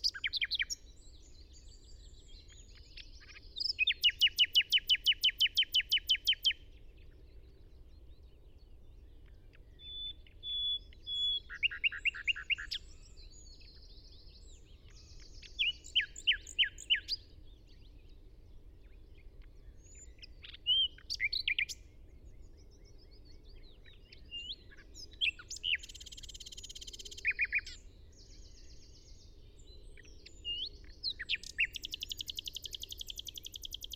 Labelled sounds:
Common Nightingale (Luscinia megarhynchos)
- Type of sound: bird not seen